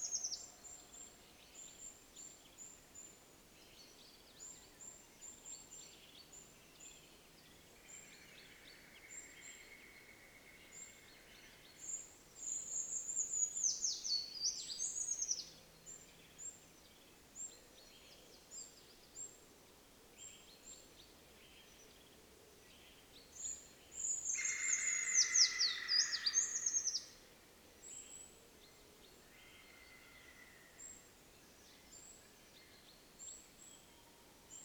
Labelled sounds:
Eurasian Treecreeper (Certhia familiaris)
- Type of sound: song